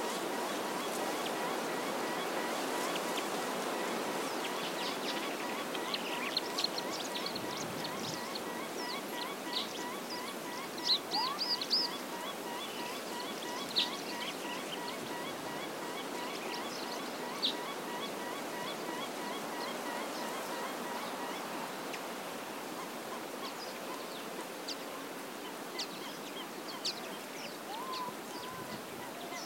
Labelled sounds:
Red-chested Flufftail (Sarothrura rufa)
- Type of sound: call